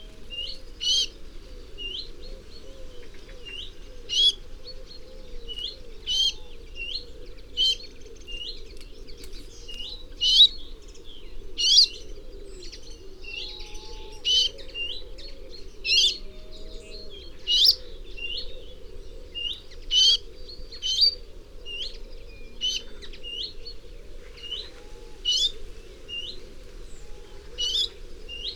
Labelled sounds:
Willow Warbler (Phylloscopus trochilus)
- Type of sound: call